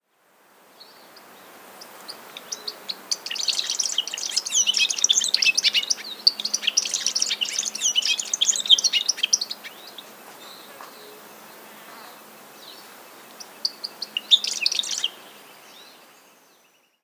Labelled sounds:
Elegant Euphonia (Chlorophonia elegantissima)
- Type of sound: song
- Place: Hornito, Gualaca, Provincia de Chiriquí, Panama
- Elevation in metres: 1200
- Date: 2020-03-19 13:30